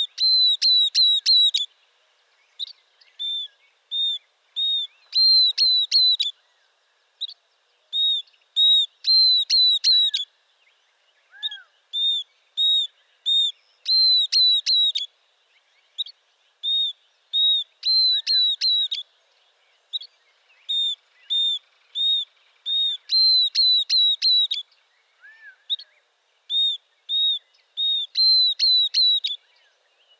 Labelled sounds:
Northern Beardless Tyrannulet (Camptostoma imberbe)
- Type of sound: dawn song